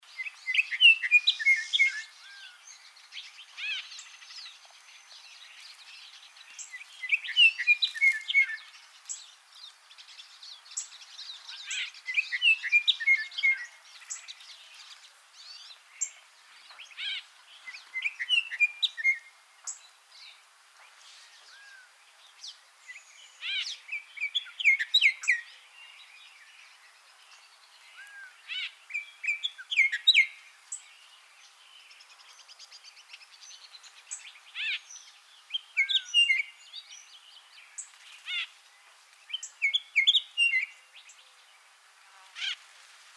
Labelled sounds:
Scott's Oriole (Icterus parisorum)
- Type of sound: call, song
- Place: Portal, Arizona, United States
- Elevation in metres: 1400
- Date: 2013-05-24 07:07